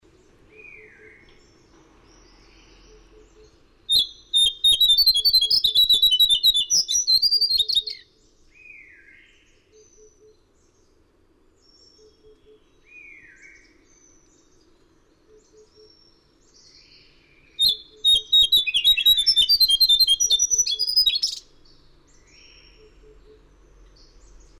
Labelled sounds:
Rusty-bellied Shortwing (Brachypteryx hyperythra)
- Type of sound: song
- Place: Chukha, Bhutan
- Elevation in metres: 2040
- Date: 2002-04-22 11:30